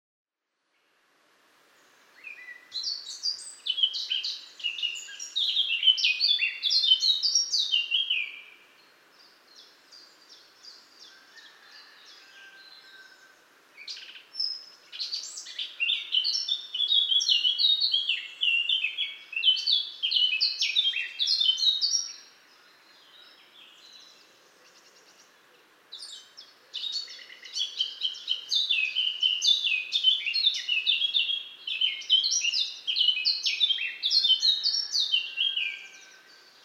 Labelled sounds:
Eurasian Blackcap (Sylvia atricapilla)
- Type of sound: song
- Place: Boortmeerbeek, Vlaams-Brabant, Vlaanderen, Belgium
- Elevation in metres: 10
- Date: 2017-07-16 8:45